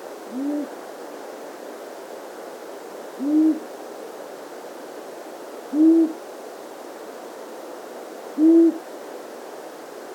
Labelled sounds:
Long-eared Owl (Asio otus)
- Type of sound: song